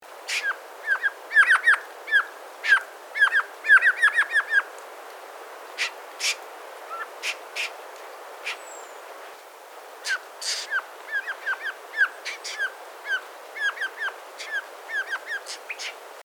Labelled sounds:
Canada Jay (Perisoreus canadensis)
- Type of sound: call
- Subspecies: canadensis
- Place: Jefferson Notch, Coos Co., New Hampshire, United States
- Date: 2008-06-24 17:30